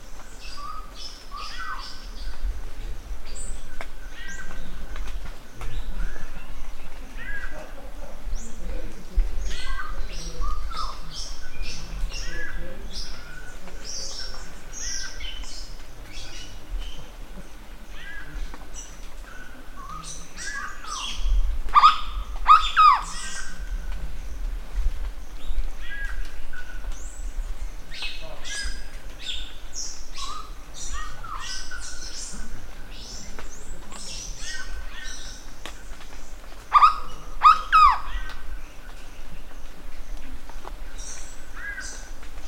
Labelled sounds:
Hooded Berryeater (Carpornis cucullata)
- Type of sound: song